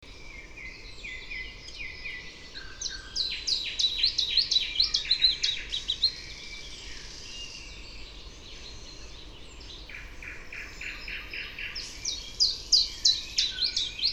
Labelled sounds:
Common Chiffchaff (Phylloscopus collybita)
- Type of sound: aberrant, song
- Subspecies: abietinus
- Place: Espoo, Helsinki, Uusimaa, Finland
- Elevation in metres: 0
- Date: 2020-05-30 04:30
- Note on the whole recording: The same bird as XC559955. This time it is singing mixed song, and not switching between different phrases. The bird is still there and today (3 June 2020) and yesterday all I heard of it was normal Chiffchaff song. It was at exactly at the same spot, and wore a ring, so without reasonable doubt the same individual